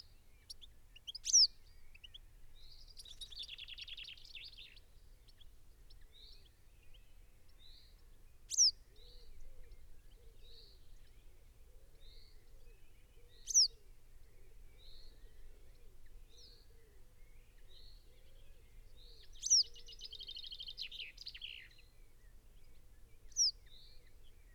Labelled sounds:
Western Yellow Wagtail (Motacilla flava)
- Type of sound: call